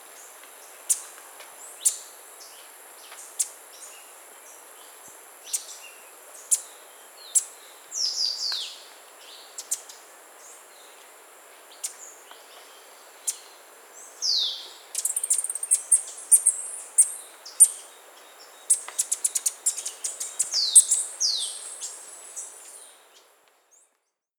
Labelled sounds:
Green-and-gold Tanager (Tangara schrankii)
- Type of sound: call, flight call
- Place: Reserva Natural La Isla Escondida, Orito, Putumayo, Colombia
- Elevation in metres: 850
- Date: 2020-12-06 09:30